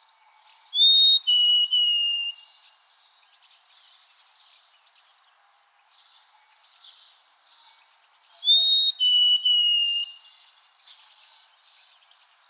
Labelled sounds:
White-throated Sparrow (Zonotrichia albicollis)
- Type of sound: song